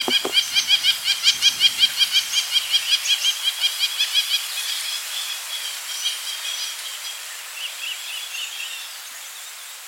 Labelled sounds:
Wattled Jacana (Jacana jacana)
- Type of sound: call
- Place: Kourou, Guatemala, French Guiana
- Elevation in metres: 10
- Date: 2018-11-30 10:00